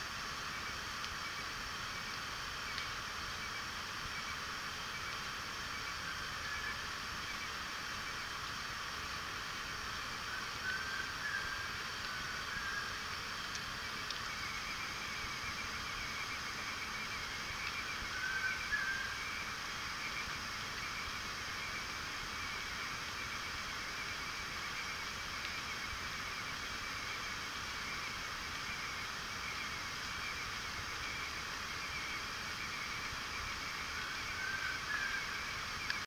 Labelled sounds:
Chestnut-crowned Antpitta (Grallaria ruficapilla)
- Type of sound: song